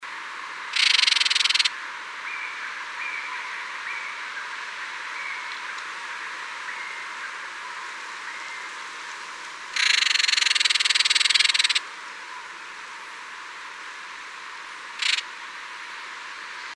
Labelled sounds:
Streak-backed Oriole (Icterus pustulatus)
- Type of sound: call
- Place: Bagaces, Guanacaste, Costa Rica
- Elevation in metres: 20
- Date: 2013-05-25 15:00
- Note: building nest